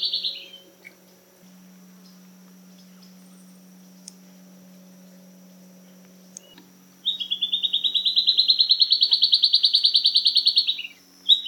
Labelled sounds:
Silvered Antbird (Sclateria naevia)
- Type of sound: song